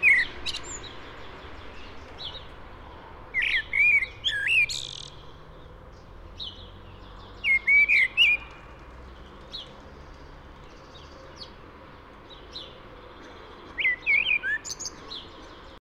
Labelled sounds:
Common Blackbird (Turdus merula)
- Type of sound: song